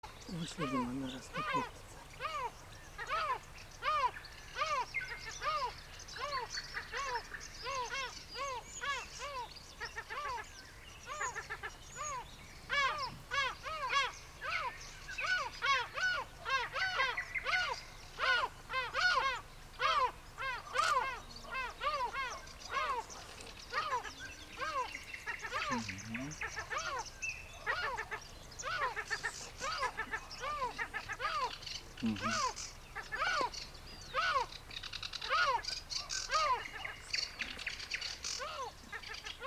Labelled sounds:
Caspian Gull (Larus cachinnans)
- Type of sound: alarm call, flight call
- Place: Kozlovskiy Rayon, Chuvashia, Russian Federation
- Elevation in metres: 80
- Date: 2019-06-07 08:00